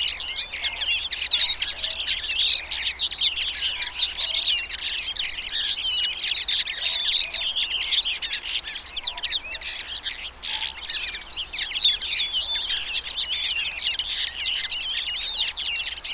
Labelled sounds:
Common Linnet (Linaria cannabina)
- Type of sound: subsong